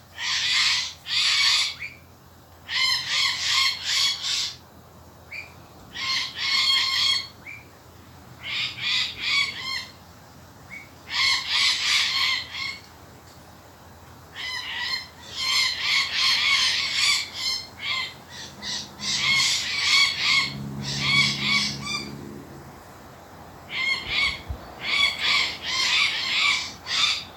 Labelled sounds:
Blue-faced Honeyeater (Entomyzon cyanotis)
- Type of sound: alarm call
- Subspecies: cyanotis
- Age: adult
- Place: Aspley, Brisbane City, Queensland, Australia
- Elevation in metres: 30
- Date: 2020-05-17 13:52
- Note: mobbing call